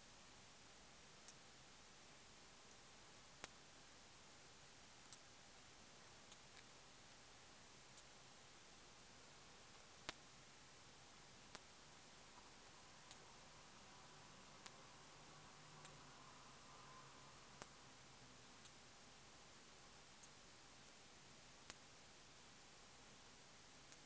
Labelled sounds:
Speckled Bush-cricket (Leptophyes punctatissima)
- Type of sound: calling song